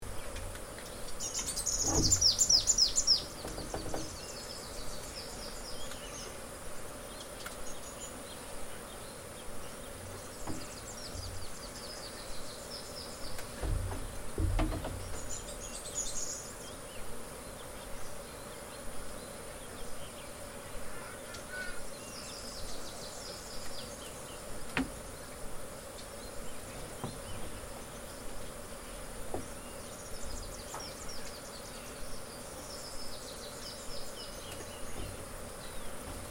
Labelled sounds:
Olive-bellied Sunbird (Cinnyris chloropygius)
- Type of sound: song
- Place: Lobeke National Park, Petite savanna, Cameroon
- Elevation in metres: 420
- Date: 2019-03-13 11:30